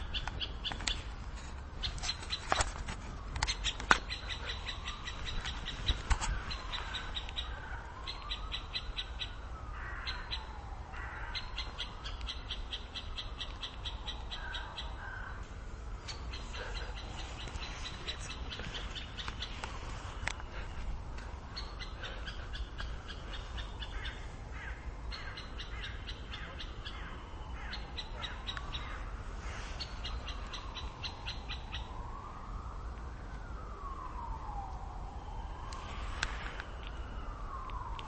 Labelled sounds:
Middle Spotted Woodpecker (Dendrocoptes medius)